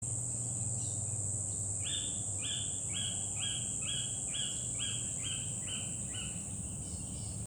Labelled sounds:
Yellow-spotted Honeyeater (Meliphaga notata)
- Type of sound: song
- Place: Smithfield, Queensland, Australia
- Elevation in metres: 10
- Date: 2014-03-29 16:30
- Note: Singing from lowland forest. Heard a couple of times at approximately 30 second or more interval